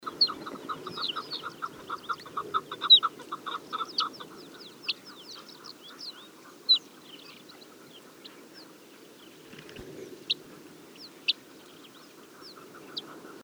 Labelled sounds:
Siberian Stonechat (Saxicola maurus)
- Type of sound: call
- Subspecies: maurus
- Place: Tadzhyzaray, Kazakhstan
- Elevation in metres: 815
- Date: 2011-04-19 07:16